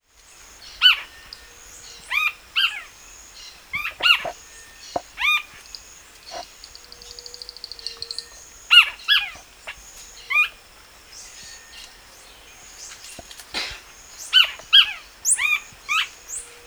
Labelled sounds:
Plain-crowned Spinetail (Synallaxis gujanensis)
- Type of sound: song
- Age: adult
- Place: Careiro, Amazonas, Brazil
- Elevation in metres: 20
- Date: 2019-03-27 14:10
- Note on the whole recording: Humid and dense roadside bush